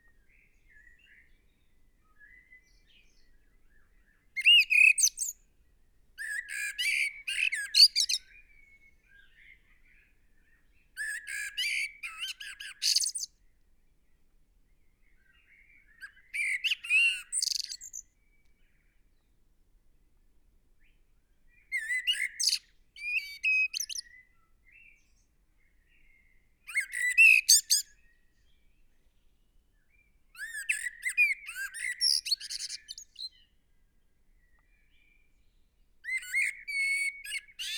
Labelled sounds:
Common Blackbird (Turdus merula)
- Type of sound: song